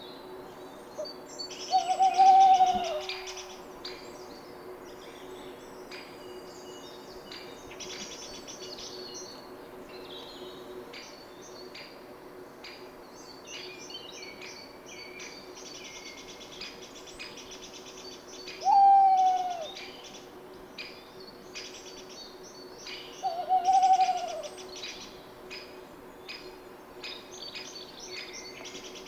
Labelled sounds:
Tawny Owl (Strix aluco)
- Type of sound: call